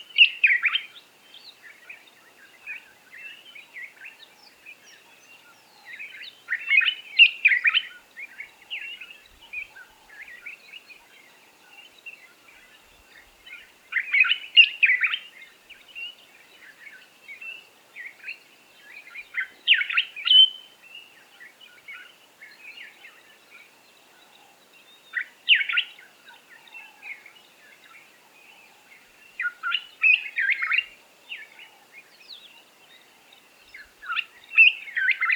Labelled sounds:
African Red-eyed Bulbul (Pycnonotus nigricans)
- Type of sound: call